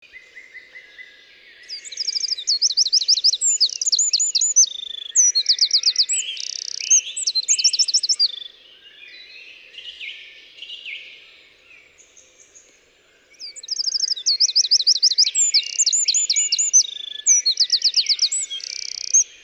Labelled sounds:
Eurasian Wren (Troglodytes troglodytes)
- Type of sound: song
- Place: Faucogney-et-la-Mer, Haute-Saône, Franche-Comté, France
- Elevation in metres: 500
- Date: 2013-05-16 05:30